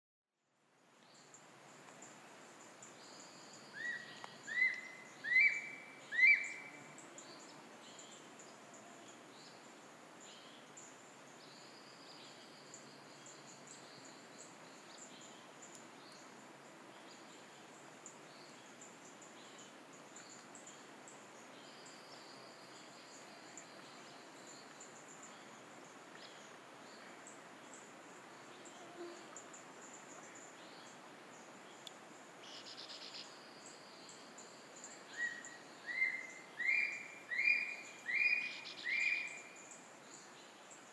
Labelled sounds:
Black Hawk-Eagle (Spizaetus tyrannus)
- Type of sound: call
- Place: Estrada dos tucanos, Paraibuna, São Paulo, Brazil
- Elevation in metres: 800
- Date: 2014-04-26 16:00